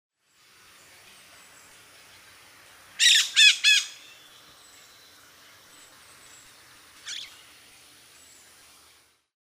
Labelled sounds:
Green Parakeet (Psittacara holochlorus)
- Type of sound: flight call
- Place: Frontera Audubon, Weslaco, Hidalgo County, Texas, United States
- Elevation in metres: 30
- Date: 2015-05-14 08:59